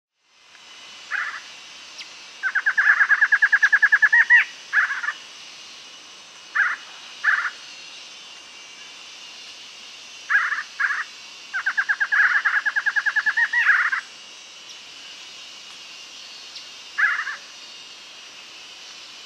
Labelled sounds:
Black-crowned Antshrike (Thamnophilus atrinucha)